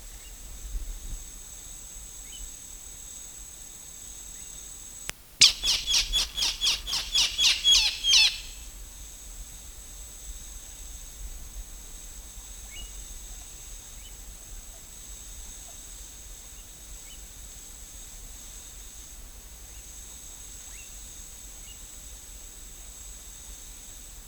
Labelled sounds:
Red-fan Parrot (Deroptyus accipitrinus)
- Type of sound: call